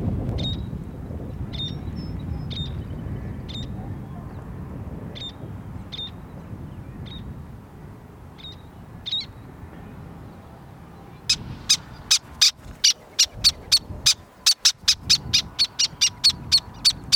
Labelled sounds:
Least Tern (Sternula antillarum)